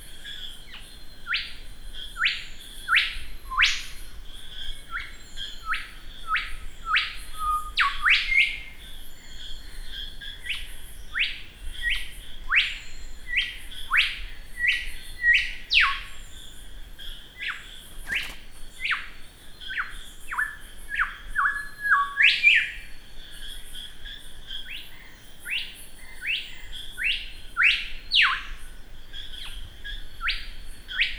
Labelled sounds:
Oriole Whistler (Pachycephala orioloides)
- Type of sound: song